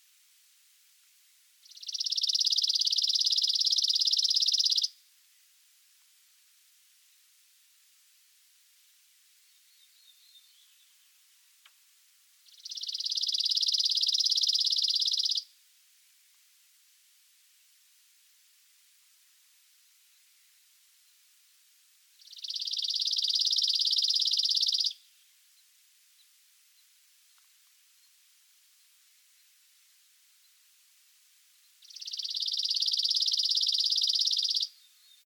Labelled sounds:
Chipping Sparrow (Spizella passerina)
- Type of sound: song